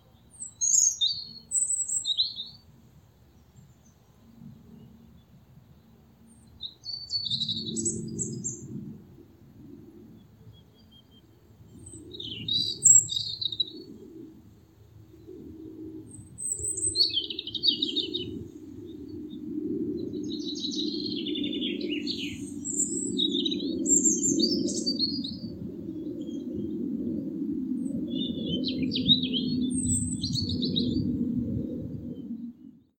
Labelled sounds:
European Robin (Erithacus rubecula)
- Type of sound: song